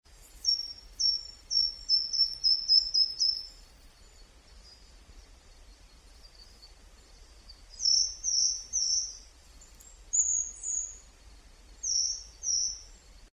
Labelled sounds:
Short-toed Treecreeper (Certhia brachydactyla)
- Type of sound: call
- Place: Friesche Veen, Groningen, Netherlands
- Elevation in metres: 0
- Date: 2011-06-15 11:00